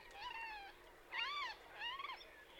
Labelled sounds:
Western Marsh Harrier (Circus aeruginosus)
- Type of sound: call
- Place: Hensies, Hainaut, Wallonie, Belgium
- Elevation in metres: 20
- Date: 2020-04-27 20:00
- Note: Call was coming from the reedbed, the nest is probably around. HP Filter 750Hz, -6dB. Telinga Pro 5 + H5